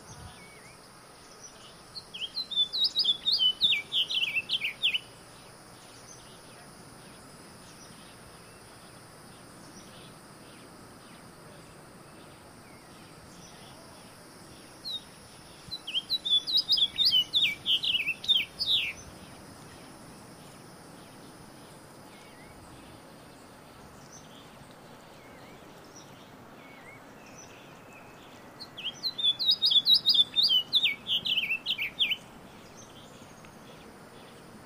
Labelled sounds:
House Finch (Haemorhous mexicanus)
- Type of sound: song
- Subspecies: frontalis
- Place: Savannah, Chatham, Georgia, United States
- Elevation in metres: 6
- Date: 2013-05-30 15:00